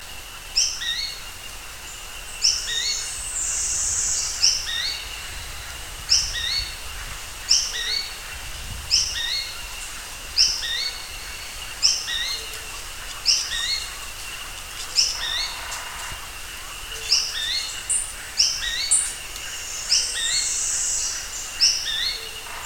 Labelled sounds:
Stripe-breasted Spinetail (Synallaxis cinnamomea)
- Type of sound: song
- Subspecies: striatipectus
- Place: Cerro Negro, Monagas, Venezuela
- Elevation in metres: 1200
- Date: 1994-04-10
- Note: ID certainty 100%. (Archiv. tape 9 side A track 30 seq. A)